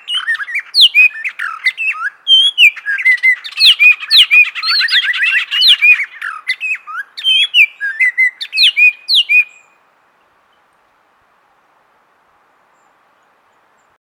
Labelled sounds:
Spotted Palm Thrush (Cichladusa guttata)
- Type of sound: song